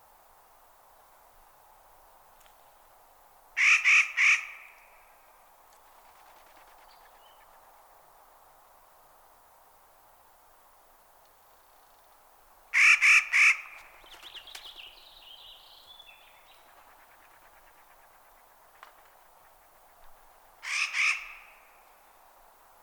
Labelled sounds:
Clark's Nutcracker (Nucifraga columbiana)
- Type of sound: call